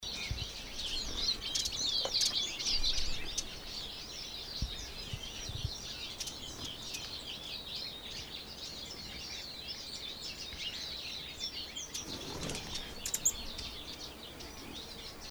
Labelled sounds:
Broad-billed Hummingbird (Cynanthus latirostris)
- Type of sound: call
- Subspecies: magicus
- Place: Portal, Arizona, United States
- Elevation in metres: 1400
- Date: 2011-06-22 12:27
- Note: typical rattles, then a high pitched chase/interaction type call given near the end